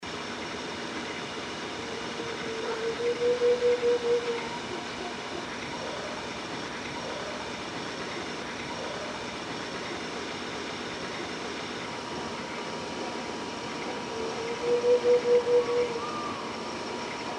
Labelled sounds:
Variegated Antpitta (Grallaria varia)
- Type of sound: song
- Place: Córrego da Capivara, Cotia, São Paulo, Brazil
- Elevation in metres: 820
- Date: 1990-08-25 17:00
- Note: Fita K7 01-32